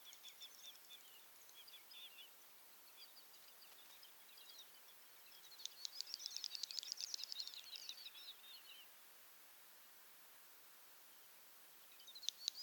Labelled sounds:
Great Snipe (Gallinago media)
- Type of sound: song